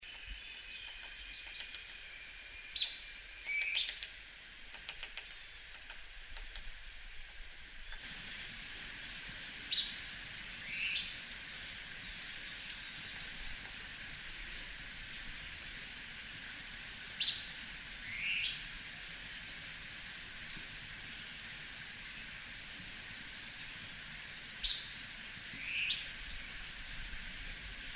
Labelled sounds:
Pacific Elaenia (Myiopagis subplacens)
- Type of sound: call
- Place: Parque Nacional Cerros de Amotape-Tumbes, Peru
- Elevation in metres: 460